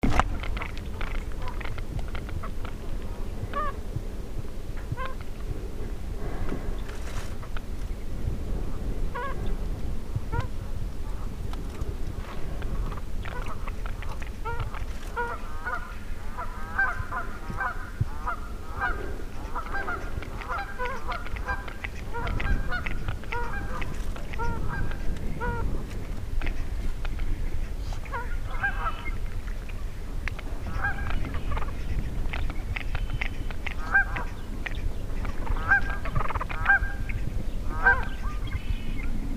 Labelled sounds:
Cinnamon Teal (Spatula cyanoptera)
- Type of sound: call
- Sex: male
- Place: University of Wyoming (near Laramie), Albany, Wyoming, United States
- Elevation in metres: 2200
- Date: 2013-05-06 09:00